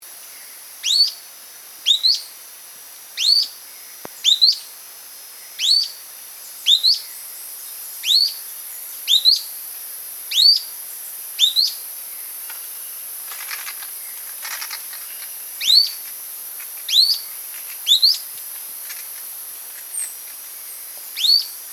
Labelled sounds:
Grey-bellied Spinetail (Synallaxis cinerascens)
- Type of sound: song
- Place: Reserva Ecológica de Guapi Açu (REGUA), RJ, Brazil
- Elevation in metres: 30
- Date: 2017-09-18 10:00
- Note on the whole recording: In dense tangle of vines and small trees on edge of early successional forest, about 15ft away. Response to playback